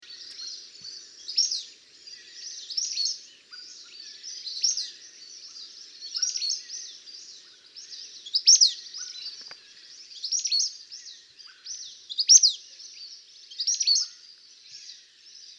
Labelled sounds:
Southern Scrub Flycatcher (Sublegatus modestus)